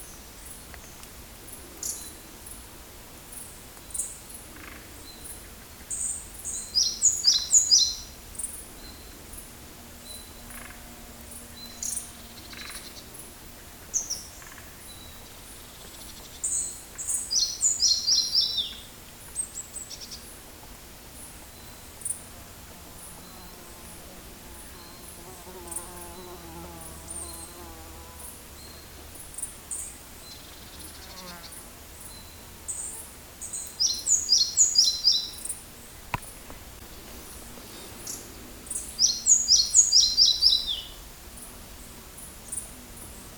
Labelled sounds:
Red-breasted Flycatcher (Ficedula parva)
- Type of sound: song